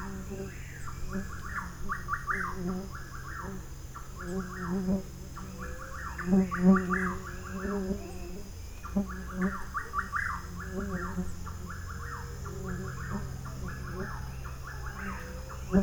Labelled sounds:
Rufous Nightjar (Antrostomus rufus)